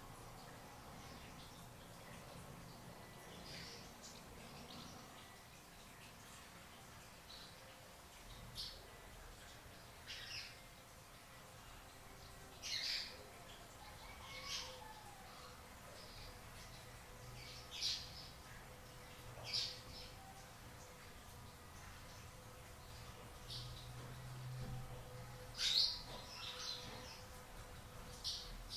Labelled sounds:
Eurasian Crag Martin (Ptyonoprogne rupestris)